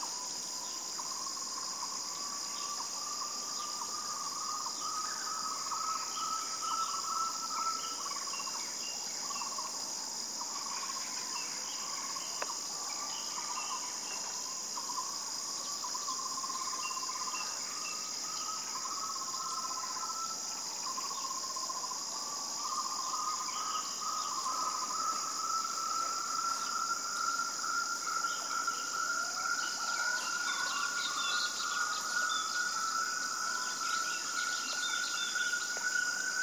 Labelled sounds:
Taiwan Partridge (Arborophila crudigularis)
- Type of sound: call, song
- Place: Linnei Township, Yunlin County, Taiwan
- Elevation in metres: 280
- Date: 2013-04-30 07:30
- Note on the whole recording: at least 6 individuals calling around